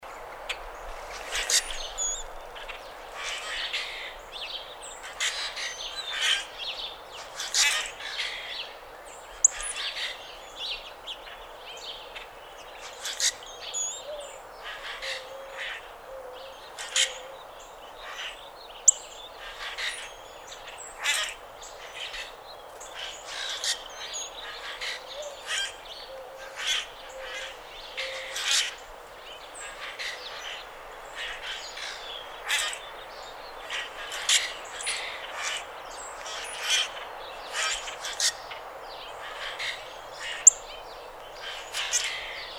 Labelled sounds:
Common Grackle (Quiscalus quiscula)
- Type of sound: song
- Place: Elkins Park, United States
- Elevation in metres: 50
- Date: 2013-03-02 08:35